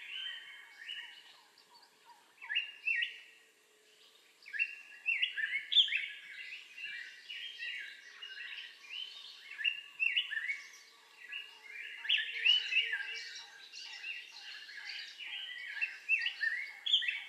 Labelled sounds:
Yellow Grosbeak (Pheucticus chrysopeplus)
- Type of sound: dawn song